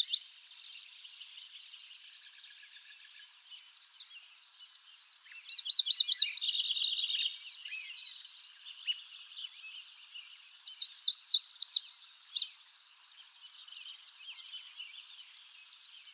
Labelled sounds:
American Yellow Warbler (Setophaga aestiva)
- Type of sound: dawn song